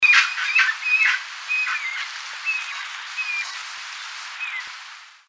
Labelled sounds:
Red-faced Guan (Penelope dabbenei)
- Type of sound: song
- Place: Potrero de Yalatoma de agua, Jujuy, Argentina